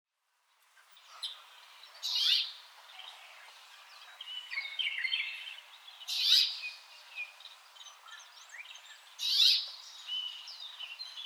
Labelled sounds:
Brambling (Fringilla montifringilla)
- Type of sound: call
- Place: Tianlin Community, Shanghai, China
- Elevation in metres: 10
- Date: 2021-04-29 06:00